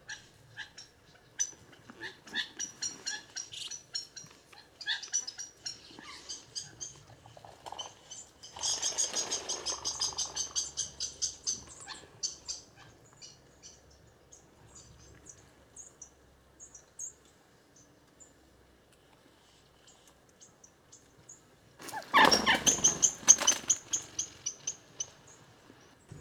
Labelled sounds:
Gambel's Quail (Callipepla gambelii)
- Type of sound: call